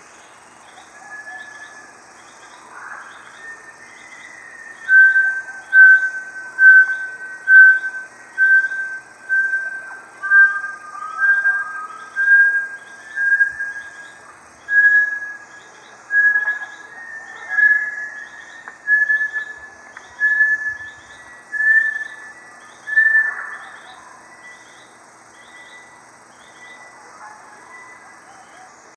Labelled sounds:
Bartlett's Tinamou (Crypturellus bartletti)